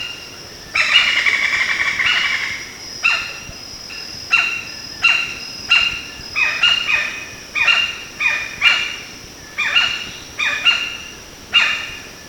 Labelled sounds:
White-bellied Woodpecker (Dryocopus javensis)
- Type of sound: call